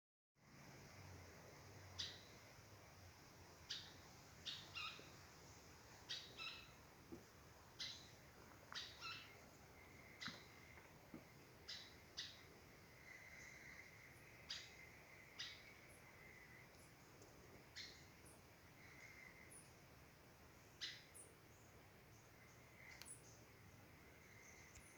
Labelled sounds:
White-eyed Foliage-gleaner (Automolus leucophthalmus)
- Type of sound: song
- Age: adult
- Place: Parque Nacional Iguazú, Misiones, Argentina
- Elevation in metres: 190
- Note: Borde de Selva secundaria en buen estado. Estrato medio